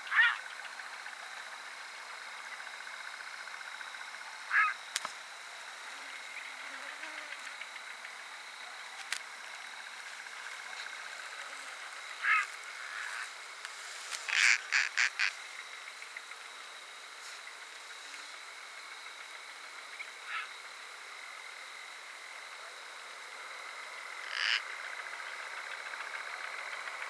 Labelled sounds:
Marsh Owl (Asio capensis)
- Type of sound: song